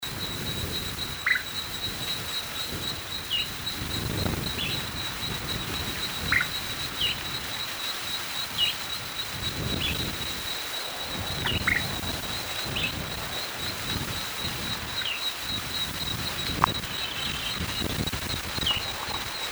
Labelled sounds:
Small-headed Elaenia (Elaenia sordida)